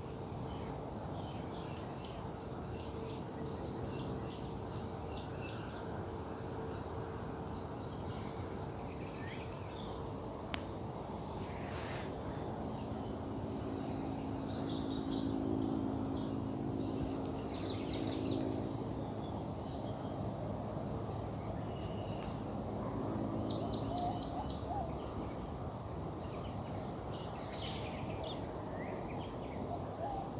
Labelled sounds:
Red-headed Myzomela (Myzomela erythrocephala)
- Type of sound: call